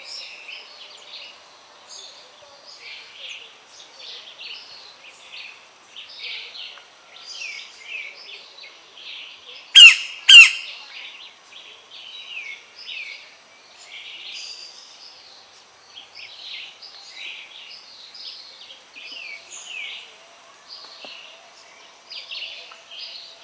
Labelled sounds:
Fernandina's Flicker (Colaptes fernandinae)
- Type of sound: call